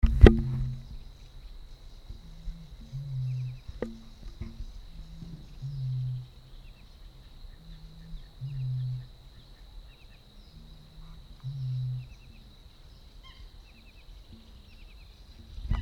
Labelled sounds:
Eurasian Bittern (Botaurus stellaris)
- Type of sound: song
- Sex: male
- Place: Gmina Milicz (near Stawno), milicki, Województwo dolnośląskie, Poland
- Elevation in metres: 110
- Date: 2016-04-30 06:00